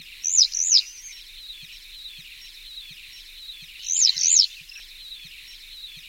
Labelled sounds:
Western Yellow Wagtail (Motacilla flava)
- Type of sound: song
- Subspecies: feldegg
- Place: Sultan Marshes, Kayseri, Turkey
- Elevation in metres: 1100
- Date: 2007-05-24 07:00